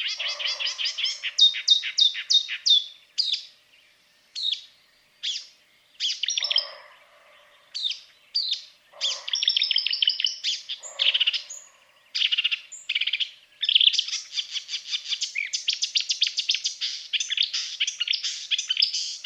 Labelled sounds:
Marsh Warbler (Acrocephalus palustris)
- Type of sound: song